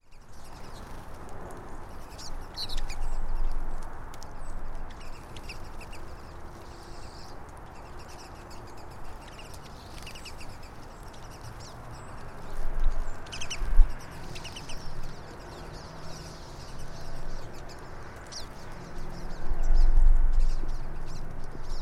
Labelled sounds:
Pine Siskin (Spinus pinus)
- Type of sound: call, song
- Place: Lacey Township, Ocean County, New Jersey, United States
- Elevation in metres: 10
- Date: 2018-12-27 07:30